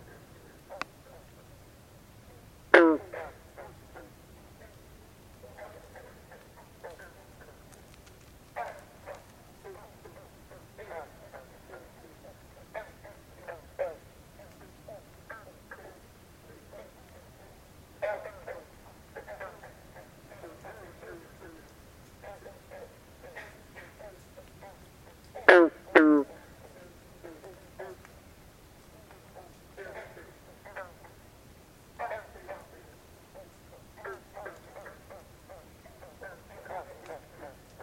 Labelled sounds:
Bronze Frog (Aquarana clamitans)
- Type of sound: advertisement call